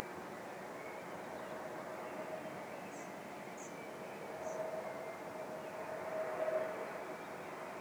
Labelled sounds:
European Pied Flycatcher (Ficedula hypoleuca)
- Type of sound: call, flight call, nocturnal flight call
- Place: Résidence Bichat (near Châlons-en-Champagne), Marne, Grand Est, France
- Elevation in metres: 90
- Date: 2024-04-29 05:30